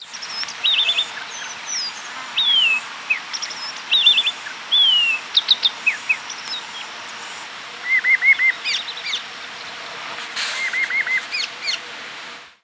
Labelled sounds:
Redthroat (Pyrrholaemus brunneus)
- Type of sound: song
- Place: Wyperfeld National Park (near Yaapeet), Victoria, Australia
- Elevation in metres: 80
- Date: 2014-10-11 08:00
- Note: Song including mimicry